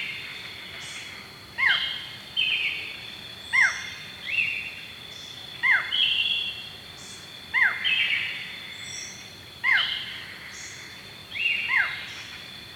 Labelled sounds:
Barred Forest Falcon (Micrastur ruficollis)
- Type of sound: song